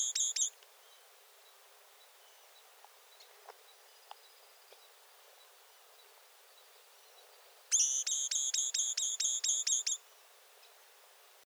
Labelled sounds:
White-throated Hummingbird (Leucochloris albicollis)
- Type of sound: song